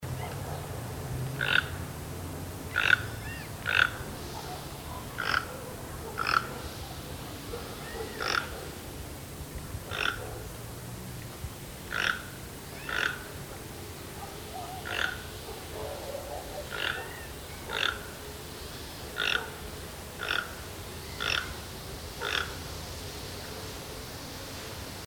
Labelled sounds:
Toco Toucan (Ramphastos toco)
- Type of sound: call
- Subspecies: albogularis
- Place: Jujuy: PN Calilegua (headquarters), Argentina
- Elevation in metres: 480
- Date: 2017-03-02 16:00
- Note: Calls from one of a pair in large garden tree